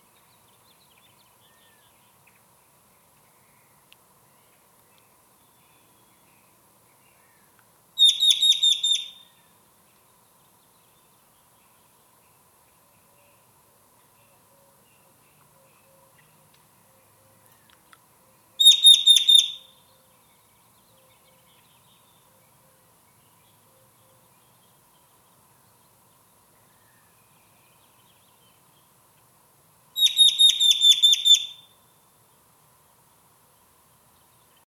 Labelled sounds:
Great-tailed Grackle (Quiscalus mexicanus)
- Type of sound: song